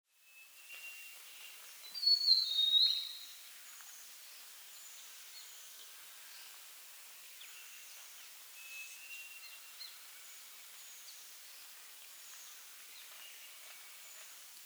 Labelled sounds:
Uganda Woodland Warbler (Phylloscopus budongoensis)
- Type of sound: song
- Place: Budongo Forest, Uganda
- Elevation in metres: 1100
- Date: 2015-03-13 11:00
- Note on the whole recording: One individual singing from mid-level. Habitat: secondary evergreen forest